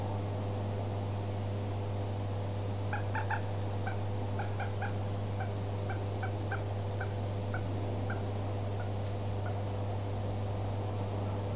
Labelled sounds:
Common Moorhen (Gallinula chloropus)
- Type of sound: nocturnal flight call
- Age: adult
- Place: Stratford-on-Avon District (near Earlswood), Warwickshire, England, United Kingdom
- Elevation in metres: 130
- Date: 2022-04-18 23:58
- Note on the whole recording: No modifications made to recording of this Moorhen recorded from a suburban location adjacent to two canal feeder reservoirs. The bird is presumed to be engaged in a territorial flight over one of the adjacent reservoirs. The calls slightly more unusual than those normally recorded